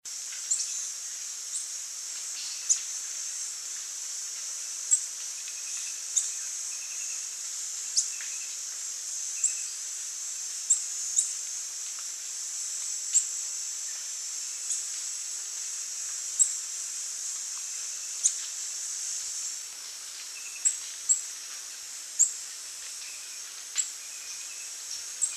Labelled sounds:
Red-necked Tanager (Tangara cyanocephala)
- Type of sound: call
- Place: Estação Ecológica de Murici, Murici, Alagoas, Brazil
- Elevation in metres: 580
- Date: 2007-04-20 10:15
- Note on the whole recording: DCB 579-5